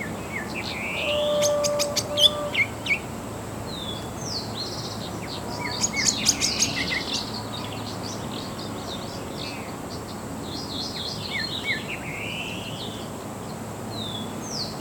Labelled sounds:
Blue-grey Saltator (Saltator coerulescens)